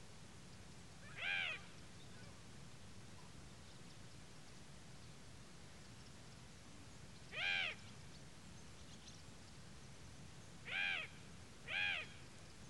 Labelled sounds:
Northern Raven (Corvus corax)
- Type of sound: call